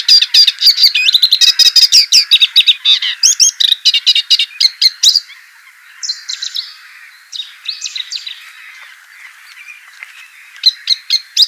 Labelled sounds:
Moustached Warbler (Acrocephalus melanopogon)
- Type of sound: song